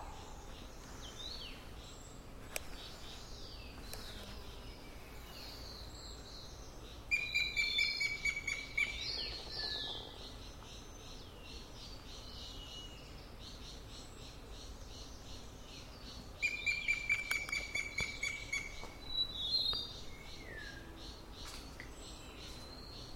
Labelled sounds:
Grey-headed Woodpecker (Picus canus)